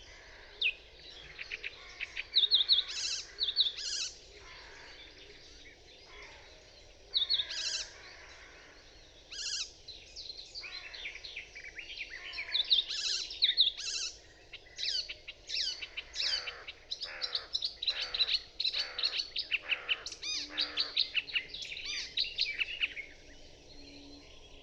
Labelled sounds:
Icterine Warbler (Hippolais icterina)
- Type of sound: song